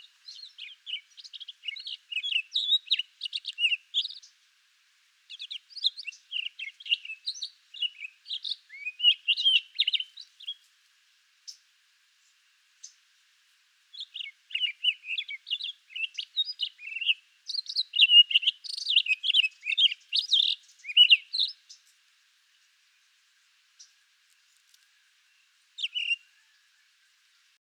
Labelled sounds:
Townsend's Solitaire (Myadestes townsendi)